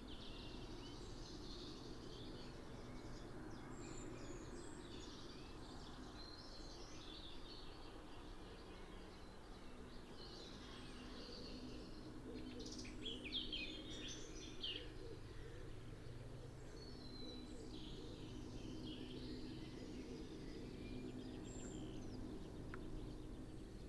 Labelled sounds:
Eurasian Blackcap (Sylvia atricapilla)
- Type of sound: song